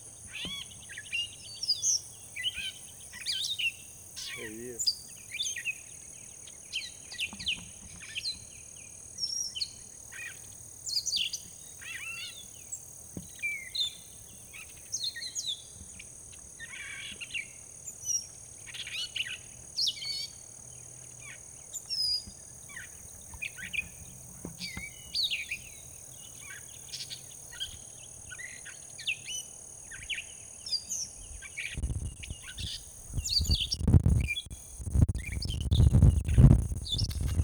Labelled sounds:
Grey Catbird (Dumetella carolinensis)
- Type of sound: song